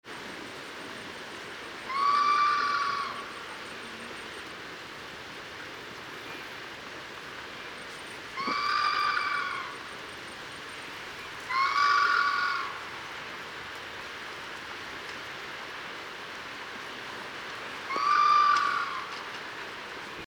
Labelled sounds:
White-shouldered Ibis (Pseudibis davisoni)
- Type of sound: alarm call
- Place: Tmat Boey, Preah Vihear Province, Cambodia
- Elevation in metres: 70
- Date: 2012-12-27 14:21
- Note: Alarm calls of the nesting bird that has just left the nest because of heavy smoke from grass fire during nest tree